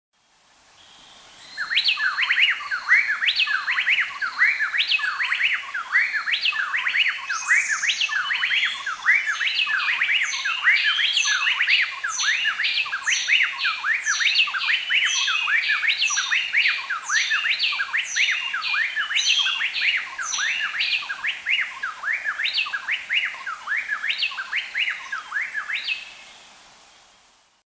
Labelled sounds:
Plain-tailed Wren (Pheugopedius euophrys)
- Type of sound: duet
- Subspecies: euophrys
- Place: Pichincha: 1-4 km SSW of Tandayapa, Ecuador
- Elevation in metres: 2200